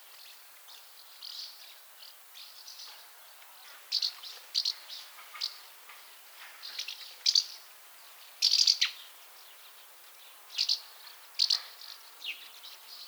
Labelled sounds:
Common House Martin (Delichon urbicum)